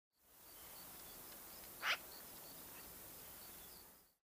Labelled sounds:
Yellow-billed Magpie (Pica nuttalli)
- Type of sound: call
- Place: Panoche Rd, (near Paicines), San Benito County, California, United States
- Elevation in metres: 280
- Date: 2017-01-30 13:27